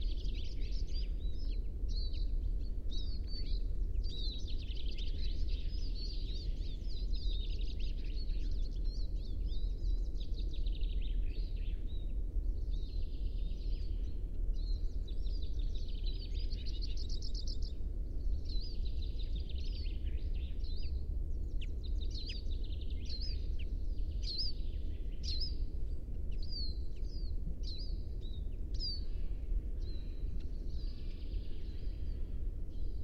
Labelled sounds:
Eurasian Siskin (Spinus spinus)
- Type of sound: call, display
- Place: Tyresta National Park, Sweden
- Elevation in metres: 30
- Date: 2012-03-26